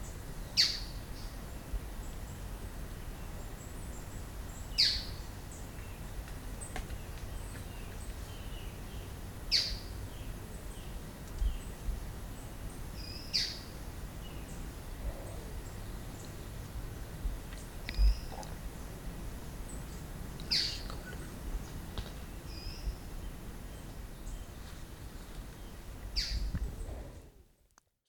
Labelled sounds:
Ash-colored Tapaculo (Myornis senilis)
- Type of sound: call